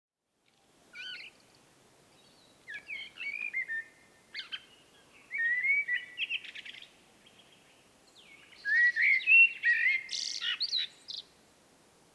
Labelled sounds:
Common Blackbird (Turdus merula)
- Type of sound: song
- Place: Escouloubre, Aude, Occitanie, France
- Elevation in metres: 1700
- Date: 2024-03-16 19:15
- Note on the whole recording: High-pass filtered. r05 + 2x em258 module